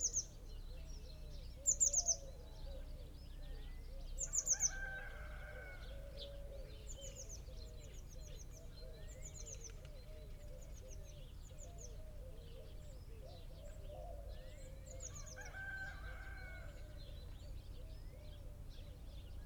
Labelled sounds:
Eurasian Blue Tit (Cyanistes caeruleus)
- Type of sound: call